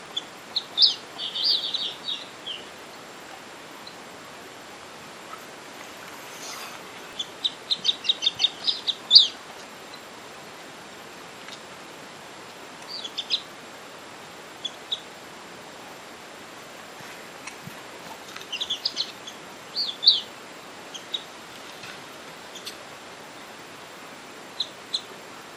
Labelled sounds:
Southern Scrub Flycatcher (Sublegatus modestus)
- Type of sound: song
- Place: Cocalzinho de Goiás, Goiás, Parque Estadual dos Pirineus, Brazil
- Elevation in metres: 1300
- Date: 2019-07-22 15:53